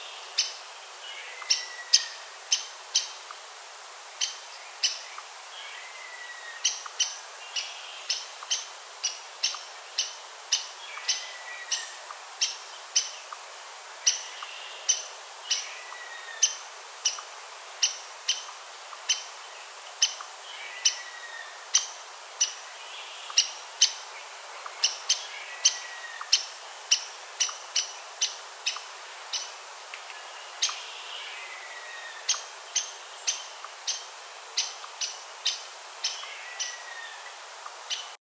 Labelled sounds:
Downy Woodpecker (Dryobates pubescens)